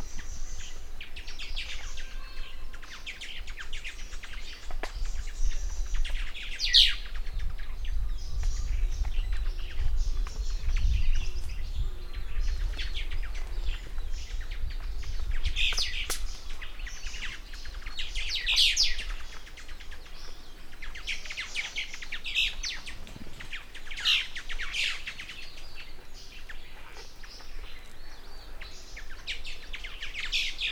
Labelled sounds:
White-browed Laughingthrush (Pterorhinus sannio)
- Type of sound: call